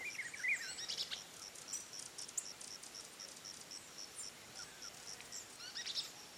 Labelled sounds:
Mouse-colored Tyrannulet (Phaeomyias murina)
- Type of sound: song
- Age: adult
- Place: Porto Franco, Maranhão Ecopousada Brasil, Brazil
- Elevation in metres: 280
- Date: 2022-12-01 7:15
- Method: in the hand